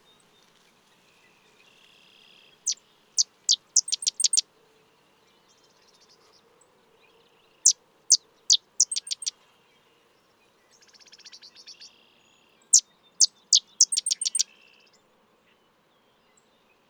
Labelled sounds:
Sedge Wren (Cistothorus stellaris)